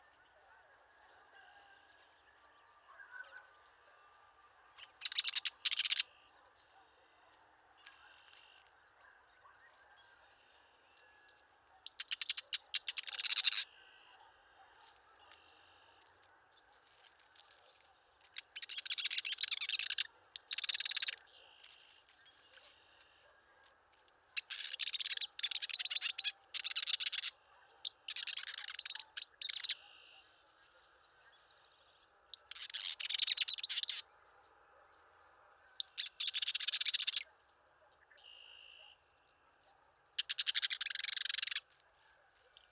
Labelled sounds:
Marsh Wren (Cistothorus palustris)
- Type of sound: song